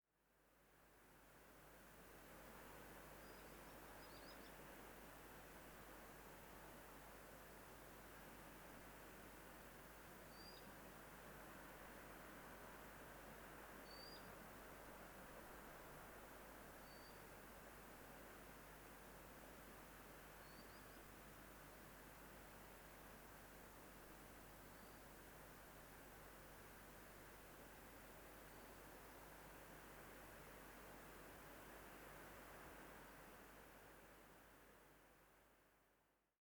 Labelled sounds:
Common Sandpiper (Actitis hypoleucos)
- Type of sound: nocturnal flight call
- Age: adult
- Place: Rùm, Highland Council, Scotland, United Kingdom
- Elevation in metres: 10
- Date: 2021-04-29 01:57